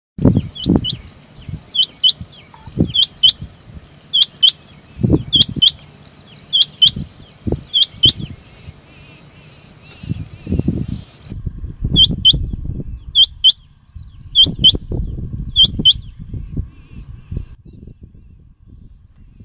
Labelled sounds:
Rain Quail (Coturnix coromandelica)
- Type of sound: song
- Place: Factory-Saswad, Pune, Maharashtra, India
- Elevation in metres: 0
- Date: 2021-08-14 13:30